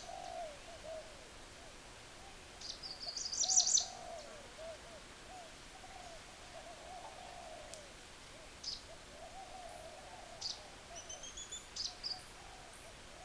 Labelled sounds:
Grey-breasted Prinia (Prinia hodgsonii)